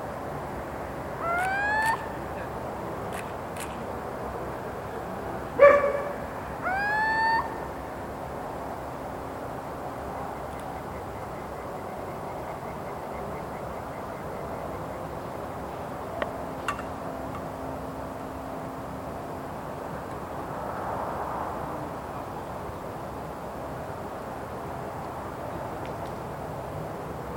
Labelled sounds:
Little Owl (Athene noctua)
- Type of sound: call